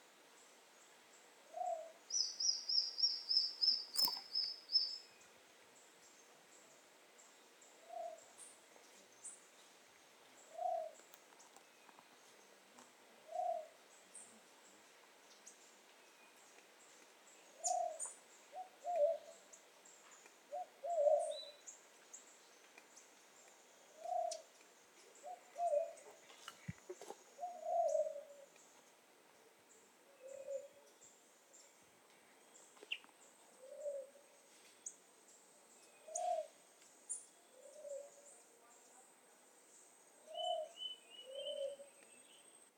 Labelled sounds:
Plumbeous Pigeon (Patagioenas plumbea)